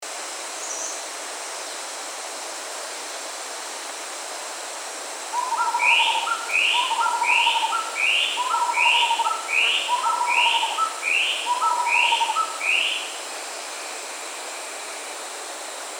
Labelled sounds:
Javan Scimitar Babbler (Pomatorhinus montanus)
- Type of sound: song
- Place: Gunung Rinjani, above Senaru, Lombok, West Nusa Tenggara, Indonesia
- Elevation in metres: 1200
- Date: 2012-11-14 08:15